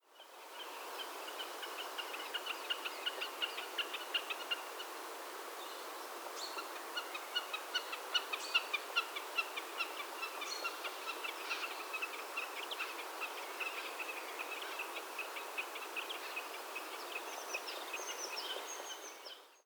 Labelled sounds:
Common Snipe (Gallinago gallinago)
- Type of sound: flight call, song
- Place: Tychy (near Kobiór), pszczyński, śląskie, Poland
- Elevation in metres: 240
- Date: 2020-03-19 07:44